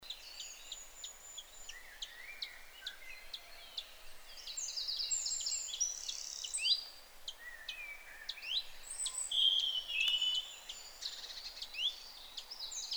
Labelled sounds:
Common Chiffchaff (Phylloscopus collybita)
- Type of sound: alarm call
- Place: Northaw, Herts, United Kingdom
- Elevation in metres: 120
- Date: 2016-05-02 06:02